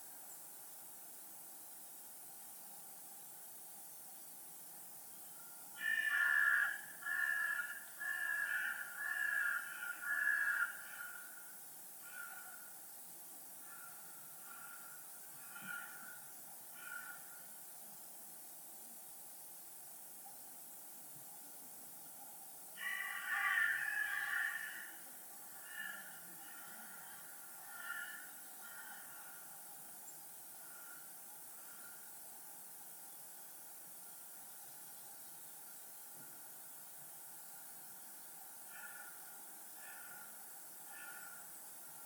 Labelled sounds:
Carrion Crow (Corvus corone)
- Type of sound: call